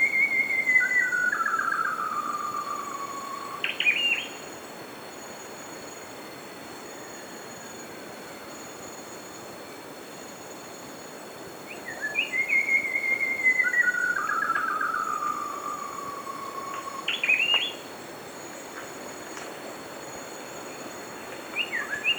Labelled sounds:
White-browed Shama (Copsychus luzoniensis)
- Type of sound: song